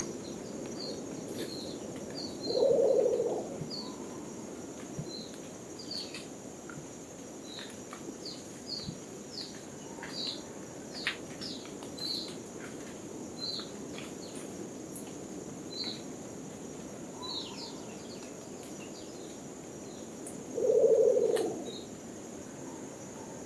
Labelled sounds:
Pacific Imperial Pigeon (Ducula pacifica)
- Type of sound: call
- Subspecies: pacifica
- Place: Ipota gardens, Vanuatu
- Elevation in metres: 45
- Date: 2020-12-27 05:27